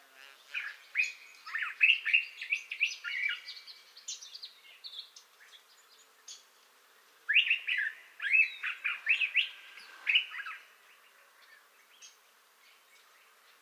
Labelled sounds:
Curve-billed Thrasher (Toxostoma curvirostre)